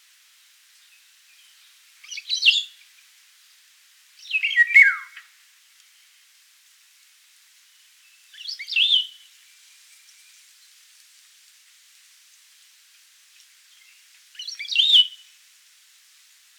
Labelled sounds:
Eurasian Golden Oriole (Oriolus oriolus)